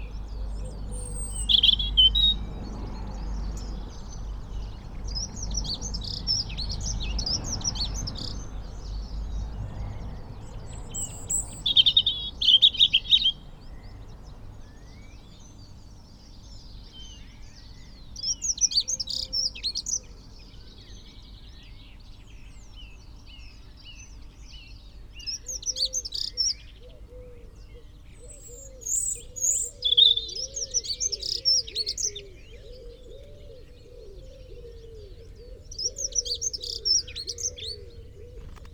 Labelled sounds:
European Robin (Erithacus rubecula)
- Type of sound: song